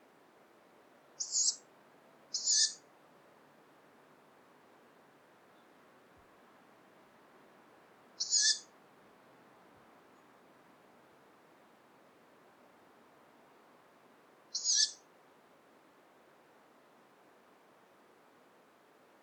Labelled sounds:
Tawny Owl (Strix aluco)
- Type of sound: begging call
- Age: juvenile
- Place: Nowy Sącz, Nowy Sącz, Małopolskie, Poland
- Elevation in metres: 280
- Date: 2022-04-12 22:30